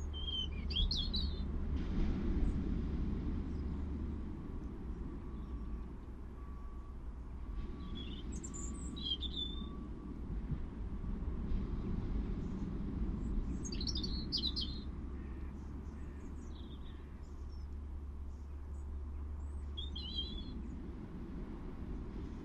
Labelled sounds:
European Robin (Erithacus rubecula)
- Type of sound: song